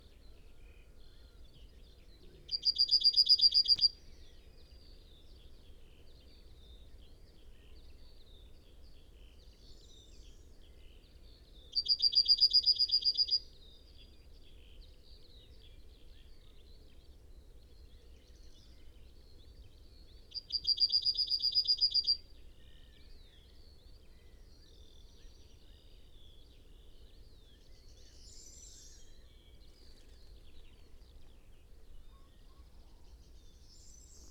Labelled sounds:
Yellowhammer (Emberiza citrinella)
- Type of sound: song
- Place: Ryedale District (near Helperthorpe), North Yorkshire, England, United Kingdom
- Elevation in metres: 90
- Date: 2015-05-19 05:50